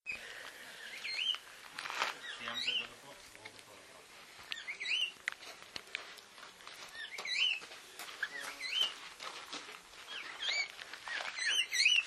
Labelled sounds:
Tristram's Starling (Onychognathus tristramii)
- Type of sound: call
- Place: Masada, Israel
- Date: 2011-04-16 14:00
- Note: Noise from people partially filtered out. At the parking lot at Masada